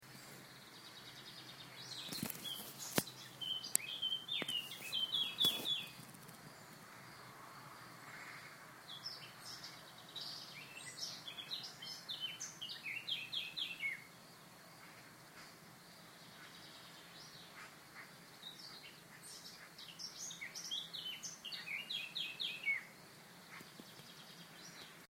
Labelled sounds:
Eurasian Blackcap (Sylvia atricapilla)
- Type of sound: song
- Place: Arnac-Pompadour, Correze, Limousin, France
- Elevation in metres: 420
- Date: 2013-07-15 08:30
- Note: I am not sure what bird this is. One Member on the Forum suggested it is a Blackcap. There is a distinctive finish to the phrase which I think is unusual. Do other Members agree that it might be a Blackcap ??